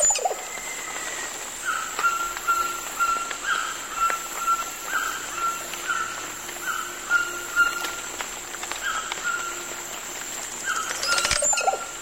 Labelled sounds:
Olive Oropendola (Psarocolius bifasciatus)
- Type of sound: song